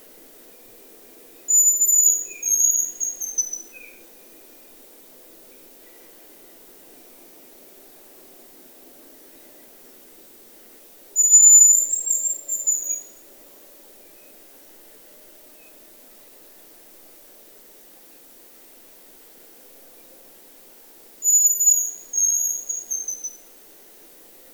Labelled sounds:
Hazel Grouse (Tetrastes bonasia)